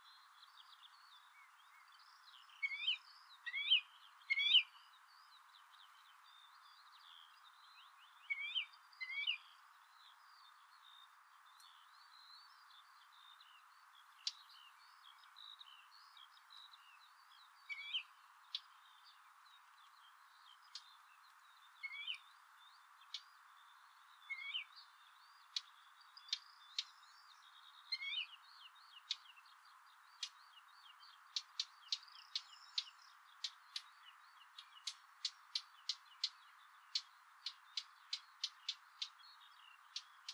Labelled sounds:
Eurasian Blackcap (Sylvia atricapilla)